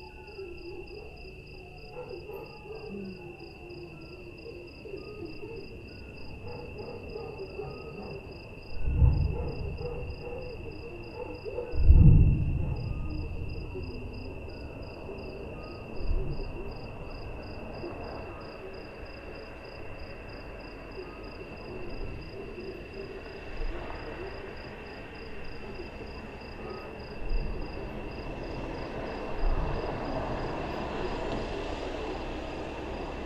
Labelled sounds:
Eurasian Scops Owl (Otus scops)
- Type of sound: song